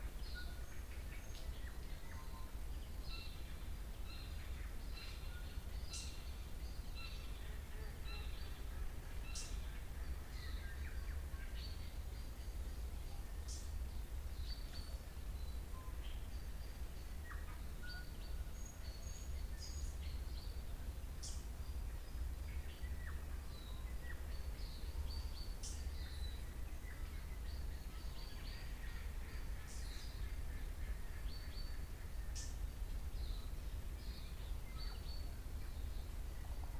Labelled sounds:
Stitchbird (Notiomystis cincta)
- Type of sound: call